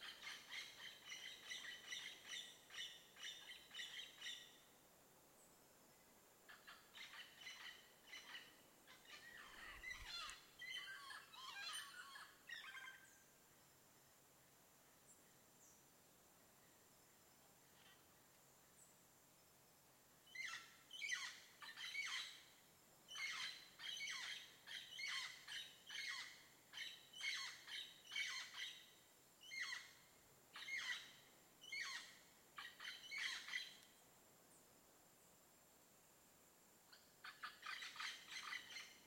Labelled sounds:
Southern Mealy Amazon (Amazona farinosa)
- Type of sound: song